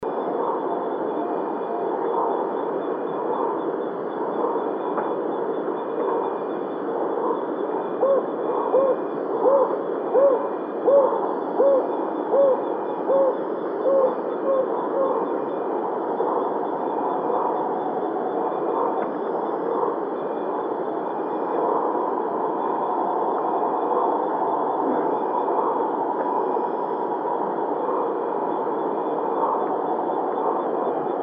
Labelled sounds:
Tawny-bellied Screech Owl (Megascops watsonii)
- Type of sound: song
- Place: Amazonia Lodge, Manu, Madre de Dios, Peru
- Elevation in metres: 480
- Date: 2018-05-26 21:04
- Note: Presumably these species, though call of Mottled Owl here perhaps not quite the norm. Far away recording. Next, correct by Dan Lane as TbSO. He also pointed out that the bg sound is not an owl but Cane Toad!